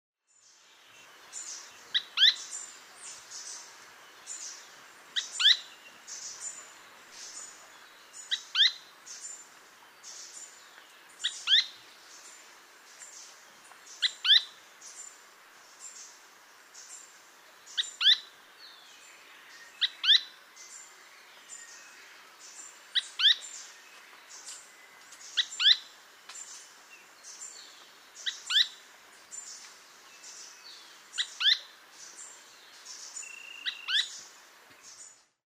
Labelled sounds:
Azara's Spinetail (Synallaxis azarae)
- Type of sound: song
- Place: Piedra del Amor, Huila, Colombia
- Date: 2021-11-15 09:00